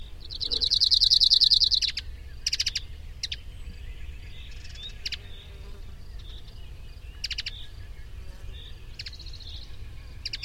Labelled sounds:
Cirl Bunting (Emberiza cirlus)
- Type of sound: song
- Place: Prieuré de Marcevol, Arboussols, Pyrénées-Orientales, Occitanie, France
- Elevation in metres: 550
- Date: 2017-05-26 08:00